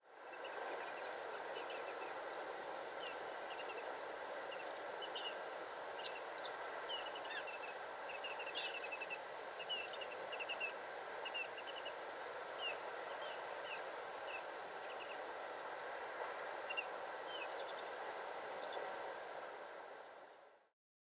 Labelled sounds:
Ruddy Turnstone (Arenaria interpres)
- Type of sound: call, flight call
- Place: Landsort, Nynäshamn Municipality, Stockholms län, Sweden
- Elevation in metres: 10
- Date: 2021-08-24 05:30